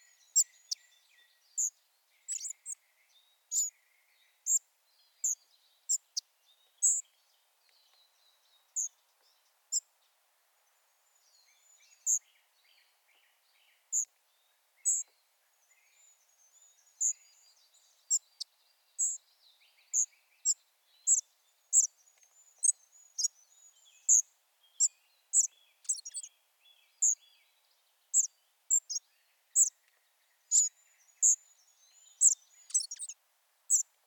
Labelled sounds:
Spotted Flycatcher (Muscicapa striata)
- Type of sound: song